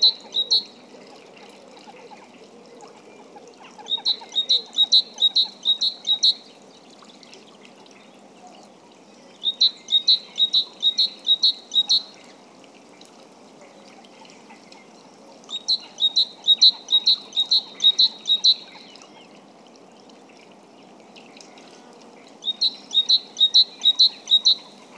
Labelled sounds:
Great Tit (Parus major)
- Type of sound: song